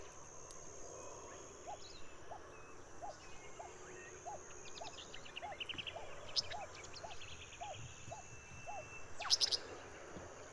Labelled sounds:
Bar-shouldered Dove (Geopelia humeralis)
- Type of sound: song
- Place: Samsonvale, Moreton Bay Region, Queensland, Australia
- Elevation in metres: 70
- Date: 2000-11-22 07:25
- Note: song in background, not the usual kind for this species